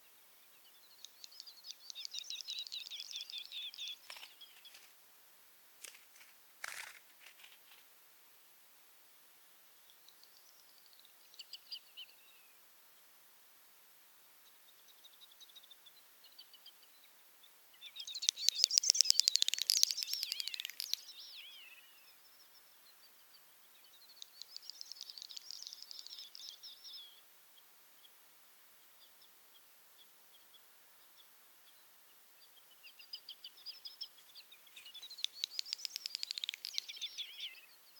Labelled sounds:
Great Snipe (Gallinago media)
- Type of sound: song